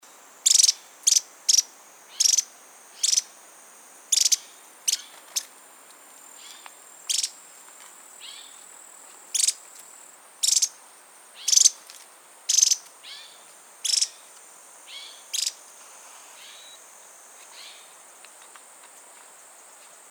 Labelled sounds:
Olive Spinetail (Cranioleuca obsoleta)
- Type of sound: call
- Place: Hotel Veraneio Hampel, São Francisco de Paula, RS, Brazil
- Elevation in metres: 890
- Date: 2008-08-05 08:35